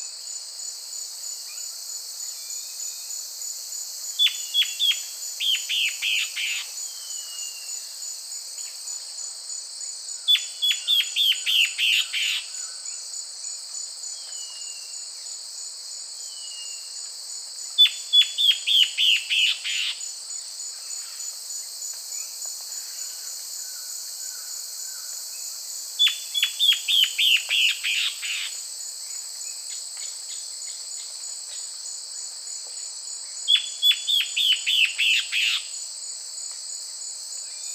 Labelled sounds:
Peruvian Warbling Antbird (Hypocnemis peruviana)
- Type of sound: song